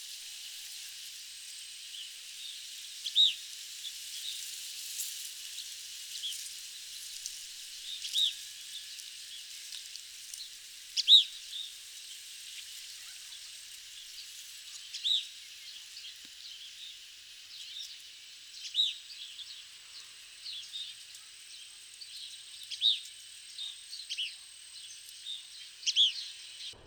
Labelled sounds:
Cassin's Kingbird (Tyrannus vociferans)
- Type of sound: call